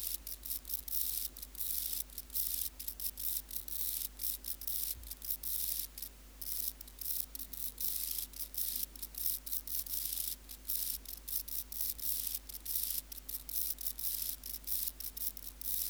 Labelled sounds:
Chorthippus karelini
- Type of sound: courtship song